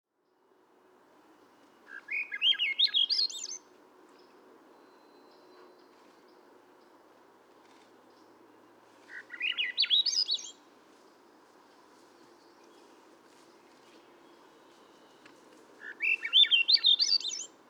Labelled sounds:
Swainson's Thrush (Catharus ustulatus)
- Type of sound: song
- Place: Kenai NP, Alaska, United States
- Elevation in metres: 1500
- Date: 2017-06-18 08:13